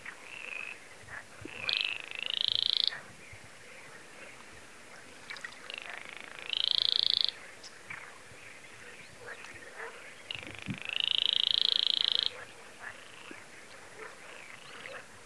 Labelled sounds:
Baillon's Crake (Zapornia pusilla)
- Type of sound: song